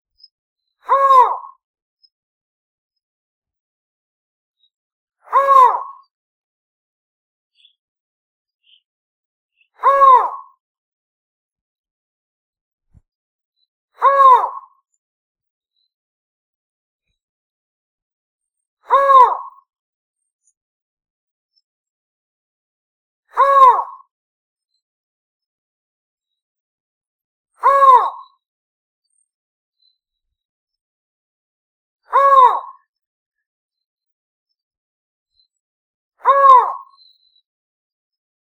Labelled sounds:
Collared Forest Falcon (Micrastur semitorquatus)
- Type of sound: call
- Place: Pirajuí, Pirajuí, São Paulo, Brazil
- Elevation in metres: 460
- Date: 2015-07-19 07:47